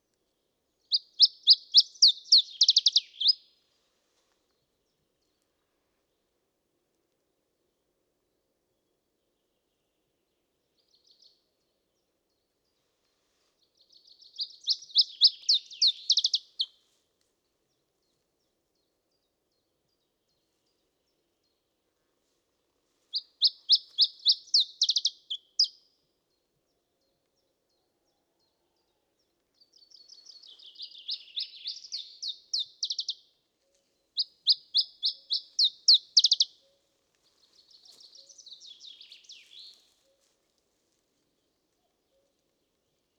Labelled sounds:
Iberian Chiffchaff (Phylloscopus ibericus)
- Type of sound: song
- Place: Fontainebleau, Seine-et-Marne, Île-de-France, France
- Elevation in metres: 130
- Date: 2020-05-18 06:00